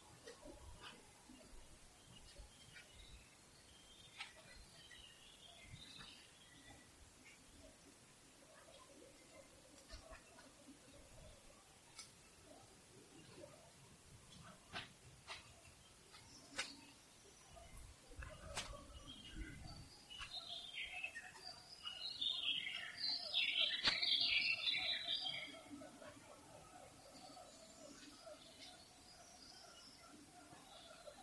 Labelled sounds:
White-browed Shortwing (Brachypteryx montana)
- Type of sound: song